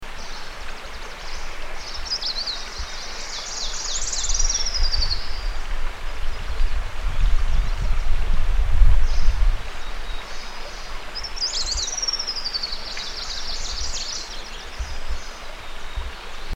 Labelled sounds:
Sichuan Treecreeper (Certhia tianquanensis)
- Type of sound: song
- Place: Tang Jia He Nature Reserve, Sichuan, China
- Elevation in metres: 2400
- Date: 2012-06-18 14:55